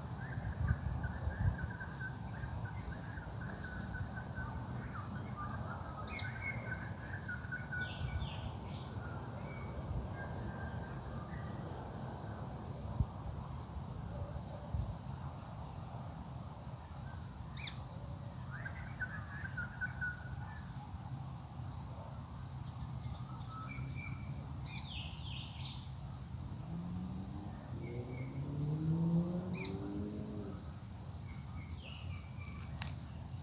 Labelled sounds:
White-throated Honeyeater (Melithreptus albogularis)
- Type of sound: song